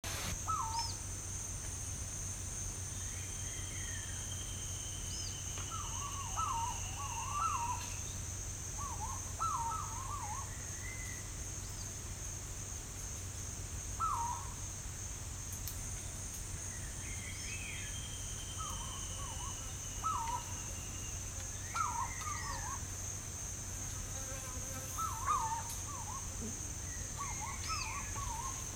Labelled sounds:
Purple-throated Fruitcrow (Querula purpurata)
- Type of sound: call, song
- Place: Centro de Investigación y Conservación de Río Los Amigos (CICRA), Peru
- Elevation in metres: 260
- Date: 2018-05-30 15:30